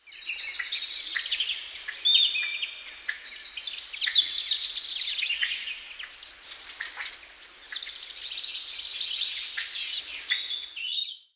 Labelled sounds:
Hawfinch (Coccothraustes coccothraustes)
- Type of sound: call
- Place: Serranía de Ronda (near Parauta), Málaga, Andalucía, Spain
- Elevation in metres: 1300
- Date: 2016-03-20 08:00